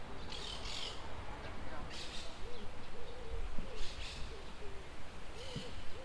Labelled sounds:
Monk Parakeet (Myiopsitta monachus)
- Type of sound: call
- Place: Baix Camp (near Cambrils), Tarragona, Catalunya, Spain
- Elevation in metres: 0
- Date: 2020-06-07 10:30